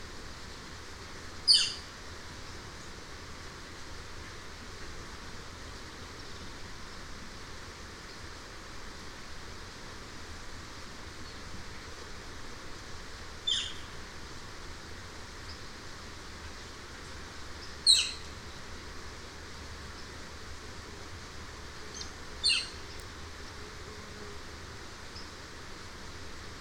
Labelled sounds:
Northern Flicker (Colaptes auratus)
- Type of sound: call
- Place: San Simon, Cochise County, Arizona, United States
- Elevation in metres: 1600
- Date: 2019-08-17 06:41